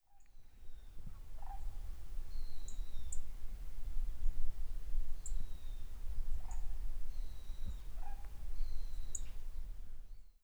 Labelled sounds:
Rustic Bunting (Emberiza rustica)
- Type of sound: call
- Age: adult
- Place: Cheorwon-gun, Gangwon-do, South Korea
- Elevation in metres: 220
- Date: 2023-02-17 12:00
- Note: Calls from one bird part of a small group in area, on edge of open, sunny woodland. Crane calls in background are either from Red-crowned or White-naped but birds not seen